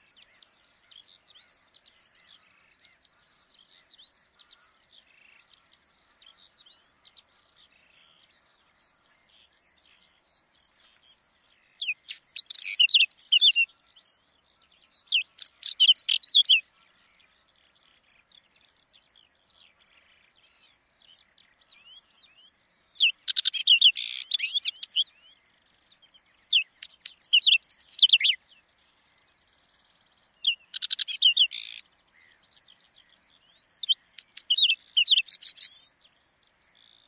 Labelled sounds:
Whinchat (Saxicola rubetra)